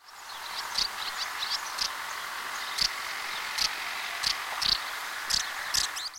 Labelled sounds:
Siberian House Martin (Delichon lagopodum)
- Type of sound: call
- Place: Tunkinskiy rayon, Buryatiya Republits, Russian Federation
- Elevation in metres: 720
- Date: 2008-06-08 14:00